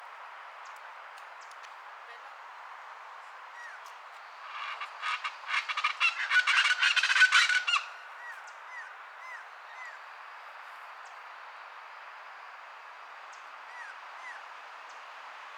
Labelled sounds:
Rufous-bellied Chachalaca (Ortalis wagleri)
- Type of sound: call
- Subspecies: brachypterus
- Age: adult
- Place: Mazatlán, Mazatlán, Sinaloa, Mexico
- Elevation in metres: 10
- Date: 2020-01-04 07:00